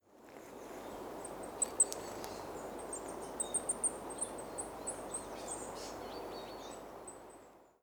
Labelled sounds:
Goldcrest (Regulus regulus)
- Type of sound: flight call
- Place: ROD Browarnik (near Tychy), Tychy, śląskie, Poland
- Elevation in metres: 260
- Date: 2021-02-06 14:22